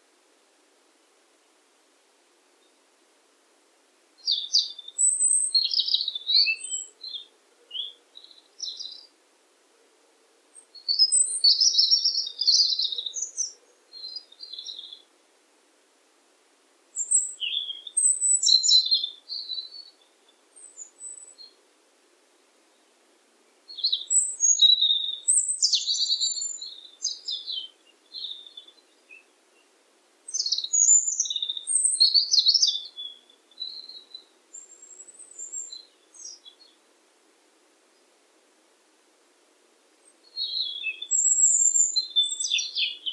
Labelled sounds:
European Robin (Erithacus rubecula)
- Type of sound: song